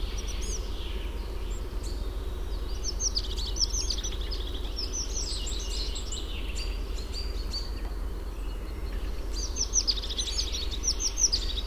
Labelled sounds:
European Crested Tit (Lophophanes cristatus)